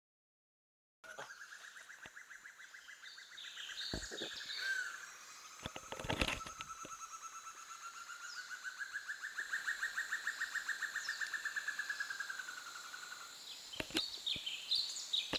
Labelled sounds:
Banded Broadbill (Eurylaimus javanicus)
- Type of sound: song
- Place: Telecom loop. Fraser's Hill (Bukit Fraser), Pahang, Malaysia
- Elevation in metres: 1300
- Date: 2022-06-14 18:30